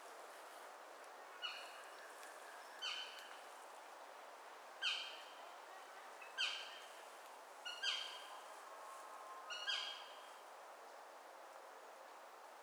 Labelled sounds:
Black Sparrowhawk (Accipiter melanoleucus)
- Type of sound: call
- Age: adult
- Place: Wumingu (near Wundanyi), Wundanyi, Taita-Taveta County, Kenya
- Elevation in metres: 1800
- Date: 2023-08-16 07:30